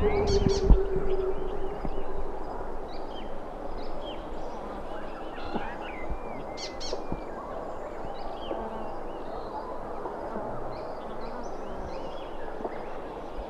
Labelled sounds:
Burchell's Coucal (Centropus burchellii)
- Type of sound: song